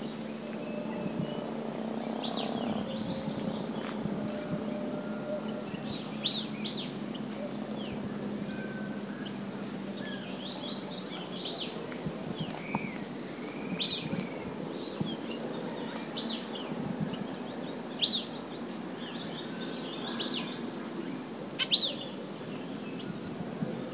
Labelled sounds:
Golden-rumped Euphonia (Chlorophonia cyanocephala)
- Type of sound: call